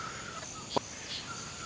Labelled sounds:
Masked Tityra (Tityra semifasciata)
- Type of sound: song
- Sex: male
- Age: adult
- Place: Parque natural de Porto Velho - Rondônia, Brazil
- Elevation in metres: 80
- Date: 2023-08-04 8:14
- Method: in the hand